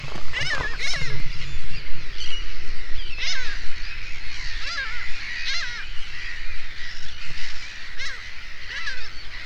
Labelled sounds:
Mediterranean Gull (Ichthyaetus melanocephalus)
- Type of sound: flight call
- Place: Barbâtre, Vendée, Pays de la Loire, France
- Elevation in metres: 0
- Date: 2020-06-29 07:00